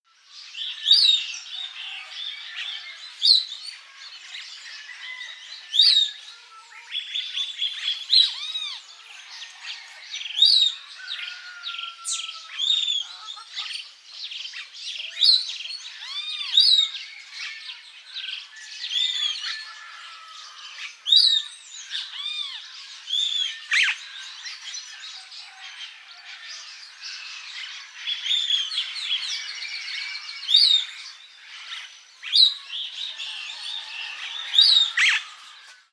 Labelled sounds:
Piratic Flycatcher (Legatus leucophaius)
- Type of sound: song
- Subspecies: leucophaius
- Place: Comunidad Mapoy, Tame, Arauca, Colombia
- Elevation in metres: 198
- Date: 2015-04-05 06:00